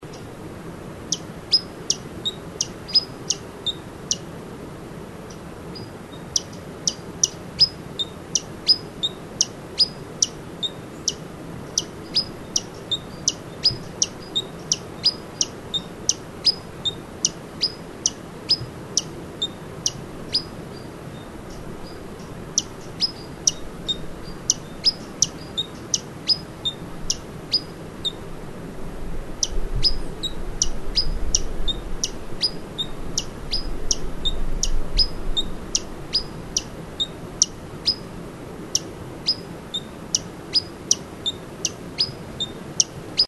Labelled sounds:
White-vented Violetear (Colibri serrirostris)
- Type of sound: song
- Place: Itatiaia National Park - Agulhas Negras road, Brazil
- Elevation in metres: 1700
- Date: 1998-12-10 13:54